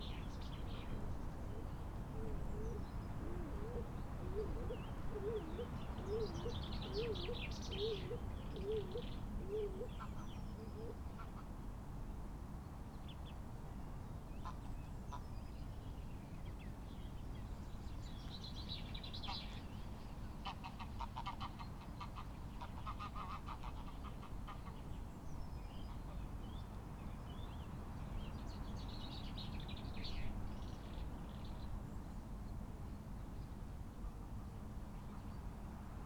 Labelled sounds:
Greylag Goose (Anser anser)
- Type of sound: call, flight call
- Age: adult
- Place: Ryedale District, (near Helperthorpe), North Yorkshire, England, United Kingdom
- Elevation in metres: 80
- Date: 2020-02-26 06:54
- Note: Greylag geese call ... pre-amped mics in SASS to LS 14 ... not filtered ... background noise ... taken from extended recording